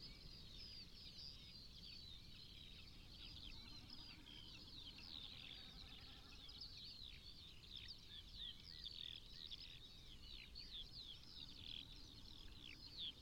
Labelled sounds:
Common Snipe (Gallinago gallinago)